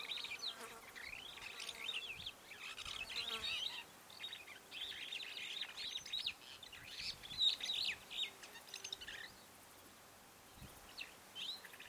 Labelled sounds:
Superb Starling (Lamprotornis superbus)
- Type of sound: song